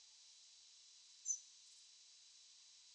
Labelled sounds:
Spotted Flycatcher (Muscicapa striata)
- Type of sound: flight call, nocturnal flight call
- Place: Hov, Uppsala, Uppsala län, Sweden
- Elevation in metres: 30
- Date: 2020-08-21 02:11